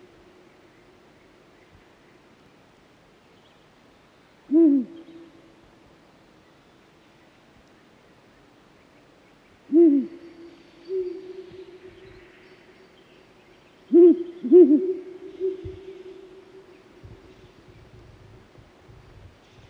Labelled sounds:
Ural Owl (Strix uralensis)